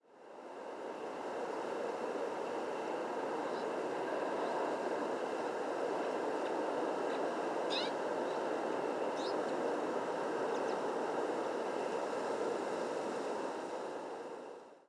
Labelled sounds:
Twite (Linaria flavirostris)
- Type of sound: call, flight call
- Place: Landsort, Nynäshamn Municipality, Stockholms län, Sweden
- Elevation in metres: 10
- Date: 2023-10-28 10:30